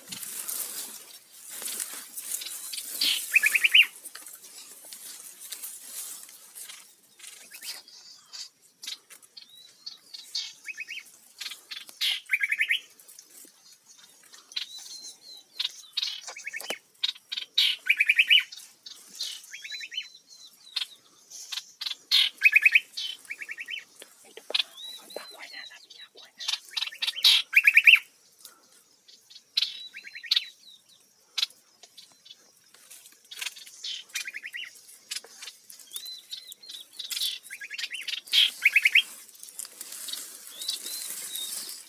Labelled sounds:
Marsh Babbler (Pellorneum palustre)
- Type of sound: call